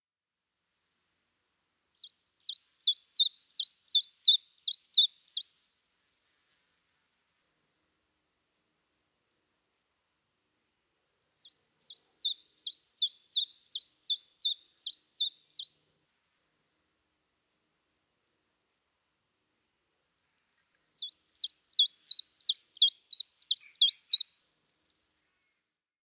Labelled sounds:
Common Chiffchaff (Phylloscopus collybita)
- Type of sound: song
- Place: Tiptree, Essex, England, United Kingdom
- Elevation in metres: 30
- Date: 2018-04-05 17:00